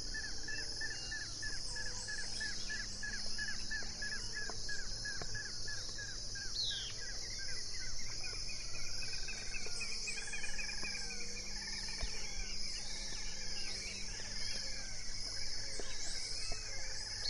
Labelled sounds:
Ash-throated Crake (Mustelirallus albicollis)